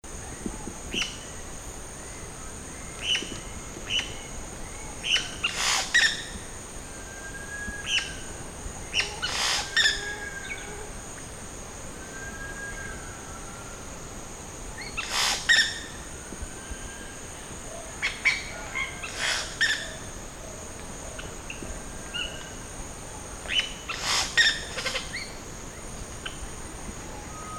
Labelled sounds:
Yellow-rumped Cacique (Cacicus cela)
- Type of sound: song
- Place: Carauari, State of Amazonas, Brazil
- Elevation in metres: 100
- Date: 2014-11-11 07:00